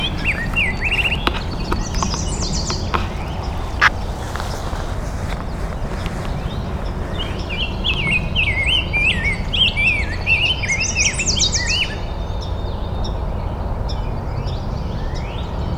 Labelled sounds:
Rose-breasted Grosbeak (Pheucticus ludovicianus)
- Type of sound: song
- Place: London, Middlesex County, Ontario, Canada
- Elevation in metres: 240
- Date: 2016-05-08 08:00
- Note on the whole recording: Possibly a migrant, but other RBGRs were observed carrying nest material in the same area on the same day